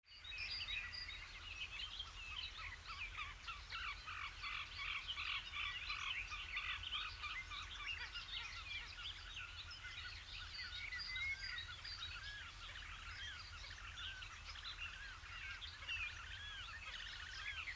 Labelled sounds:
Horned Grebe (Podiceps auritus)
- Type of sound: call, duet
- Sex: female, male
- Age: adult
- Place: Nyköping Municipality, Södermanland County, Sweden
- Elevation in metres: 20
- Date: 2022-06-11